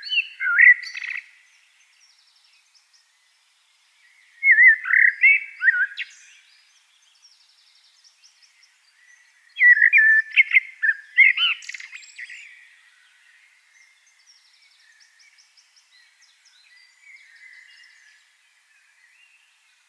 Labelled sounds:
Common Blackbird (Turdus merula)